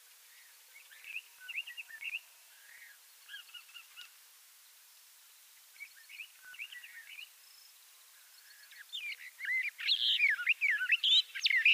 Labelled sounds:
Grey Thrasher (Toxostoma cinereum)
- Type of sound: song